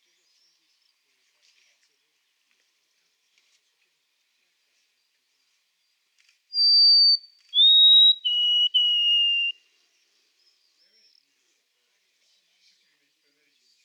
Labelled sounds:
White-throated Sparrow (Zonotrichia albicollis)
- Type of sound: song